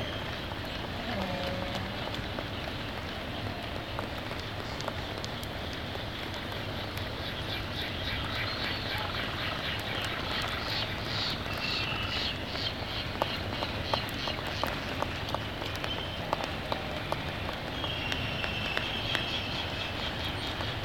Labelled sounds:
Laysan Albatross (Phoebastria immutabilis)